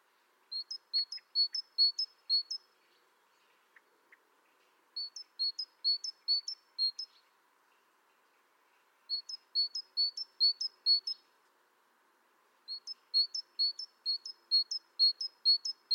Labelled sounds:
Great Tit (Parus major)